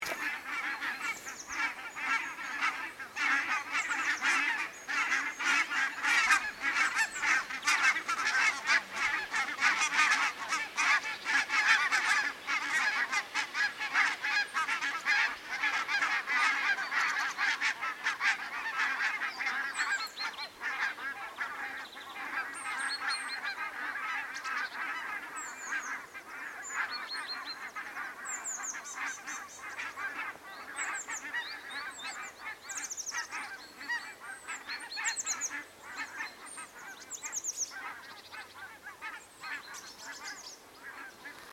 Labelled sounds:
Barnacle Goose (Branta leucopsis)
- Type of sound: flight call
- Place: Põõsaspea, Estonia
- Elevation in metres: 10
- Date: 2015-02-05 10:00
- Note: Passing flock on migration